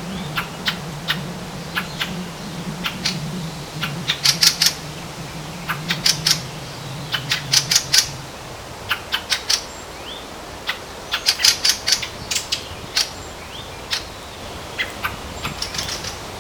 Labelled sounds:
Fieldfare (Turdus pilaris)
- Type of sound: alarm call